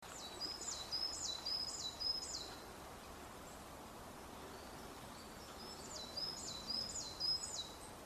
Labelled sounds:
Coal Tit (Periparus ater)
- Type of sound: song
- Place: Königstuhl Heidelberg, Germany
- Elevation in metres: 550
- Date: 2018-12-30 11:48